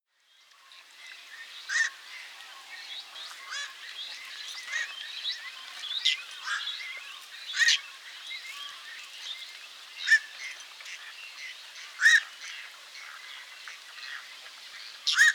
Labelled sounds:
Black-crowned Night Heron (Nycticorax nycticorax)
- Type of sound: call, flight call
- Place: Poroszló, Füzesabony District, Heves County, Hungary
- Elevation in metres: 80
- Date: 2021-07-12 17:33